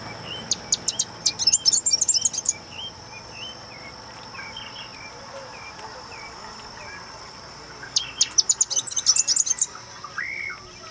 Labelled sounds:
Red-chested Sunbird (Cinnyris erythrocercus)
- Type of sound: song
- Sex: male
- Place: Kisumu Lake Victoria, Kenya
- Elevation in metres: 1100
- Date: 2023-04-14 17:00